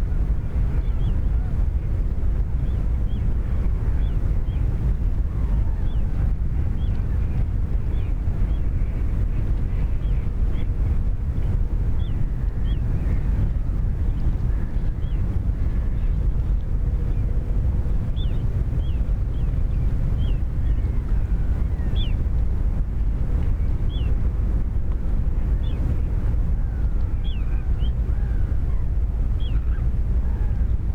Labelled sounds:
Little Ringed Plover (Charadrius dubius)
- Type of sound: flight call
- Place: Mas d'Agon, Camargue, France
- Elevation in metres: 0
- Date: 2023-07-25 07:30